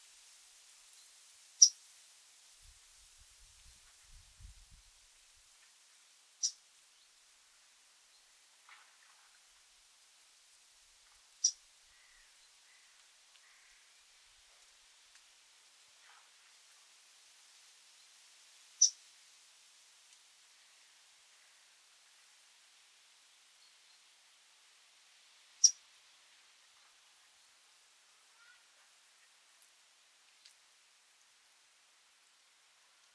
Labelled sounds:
Common Kingfisher (Alcedo atthis)
- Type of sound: begging call, call
- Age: juvenile
- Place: Ashton Keynes, Wiltshire, England, United Kingdom
- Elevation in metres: 80
- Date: 2014-08-03 17:30